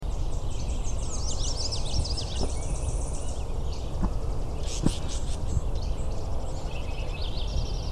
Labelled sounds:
Tennessee Warbler (Leiothlypis peregrina)
- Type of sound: call
- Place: Wood Buffalo (near Fort McMurray), Division No. 16, Alberta, Canada
- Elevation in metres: 260
- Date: 2013-06-03 06:00